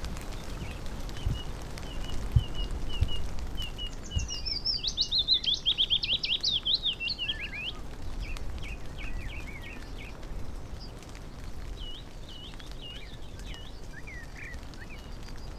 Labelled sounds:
Willow Warbler (Phylloscopus trochilus)
- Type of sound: song